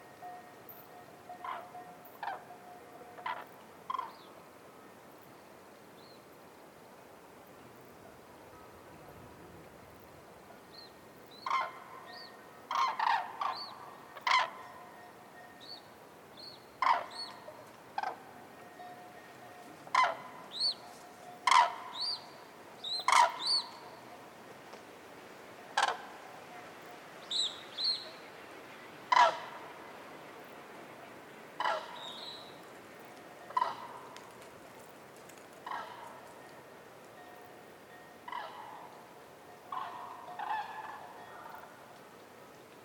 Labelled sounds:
Common Crane (Grus grus)
- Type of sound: call, flight call, nocturnal flight call
- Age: adult, juvenile
- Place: Arrondissement de Bayonne (near Sare), Pyrénées-Atlantiques, Nouvelle-Aquitaine, France
- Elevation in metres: 440
- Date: 2020-10-27 23:00
- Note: What a fantastic night at Lizarrieta ! During all the night, even a quite strong south wind, the migration of Common Cranes didn't stop. ME66+ Mixpre 3, + 6dB